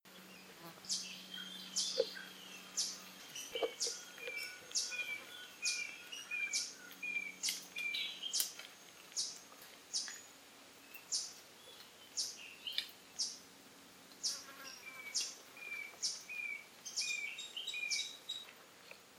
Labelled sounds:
Black-throated Mango (Anthracothorax nigricollis)
- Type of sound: song
- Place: Sinop, Cascalheiras - Mato Grosso, Brazil
- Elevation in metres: 340
- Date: 2022-09-18 9:55
- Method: in the hand